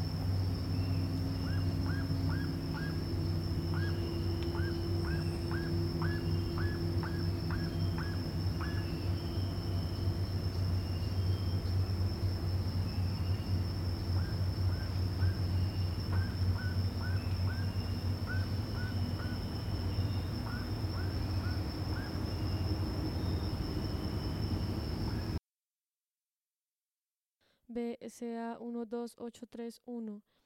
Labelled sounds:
Cauca Guan (Penelope perspicax)
- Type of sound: Mecánico/call